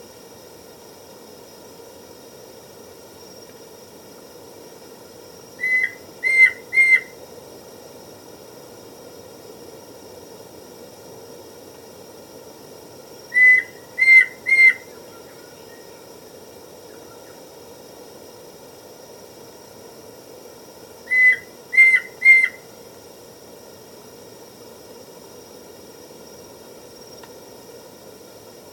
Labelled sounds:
White-bellied Antpitta (Grallaria hypoleuca)